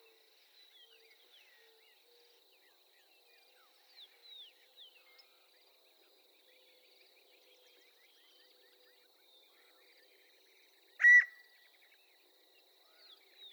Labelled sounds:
Scaled Quail (Callipepla squamata)
- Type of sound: call, song
- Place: Elgin area, Santa Cruz County, Arizona, United States
- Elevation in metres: 1400
- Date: 2012-07-23 07:09